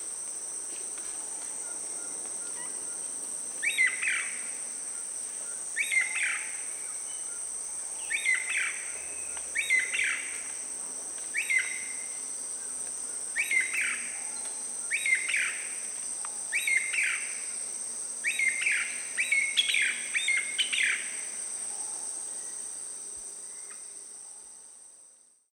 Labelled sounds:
Black Nunbird (Monasa atra)
- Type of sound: song